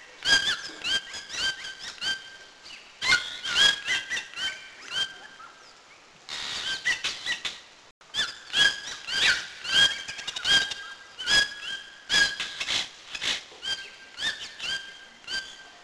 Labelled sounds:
White-throated Toucan (Ramphastos tucanus)